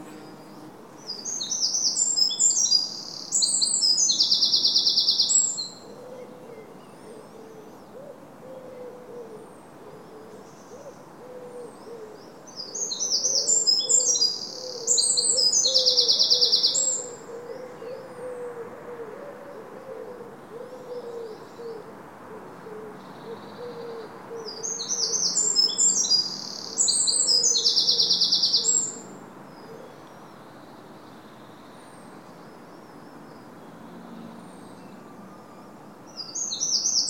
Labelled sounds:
Eurasian Wren (Troglodytes troglodytes)
- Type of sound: song
- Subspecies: troglodytes
- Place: Great Britain (near Norwich), Norfolk, England, United Kingdom
- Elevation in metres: 10
- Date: 2020-06-25 06:00